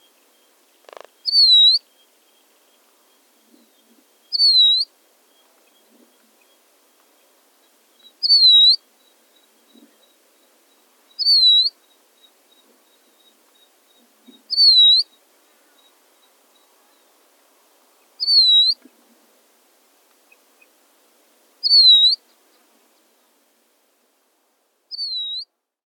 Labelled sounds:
Rufous-naped Lark (Mirafra africana)
- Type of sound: song
- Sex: male
- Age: adult
- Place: Mangaung (near Soutpan), Motheo, Free State, South Africa
- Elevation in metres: 1300
- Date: 2020-12-14 11:30
- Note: Unusual single note call from top of short bush in grasslands